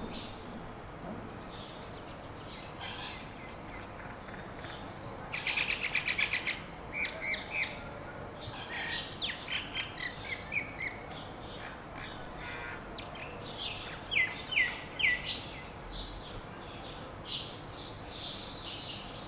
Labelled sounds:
Common Myna (Acridotheres tristis)
- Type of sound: song